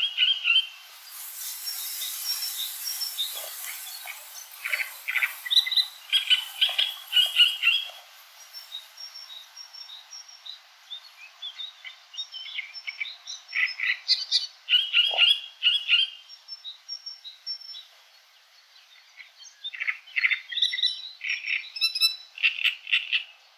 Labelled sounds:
Great Reed Warbler (Acrocephalus arundinaceus)
- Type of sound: song